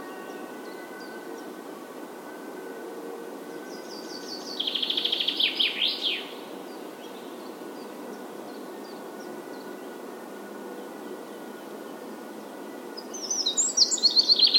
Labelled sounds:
Common Chaffinch (Fringilla coelebs)
- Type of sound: song